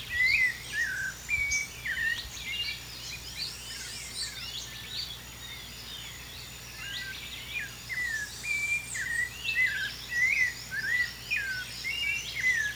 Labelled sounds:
Dagua Thrush (Turdus daguae)
- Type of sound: song